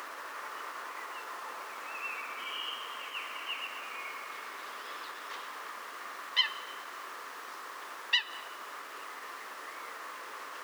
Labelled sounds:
Eurasian Coot (Fulica atra)
- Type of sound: flight call
- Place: Plaça Vila VNG - Catalunya, Spain
- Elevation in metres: 20
- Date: 2024-04-12 05:19